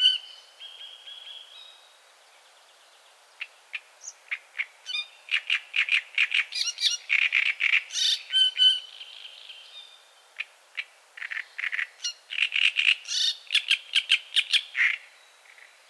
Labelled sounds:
Great Reed Warbler (Acrocephalus arundinaceus)
- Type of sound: song